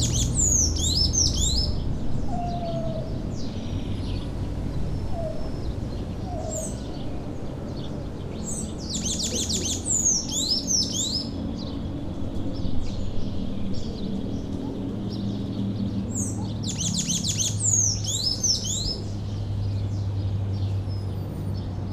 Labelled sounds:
Sayaca Tanager (Thraupis sayaca)
- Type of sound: song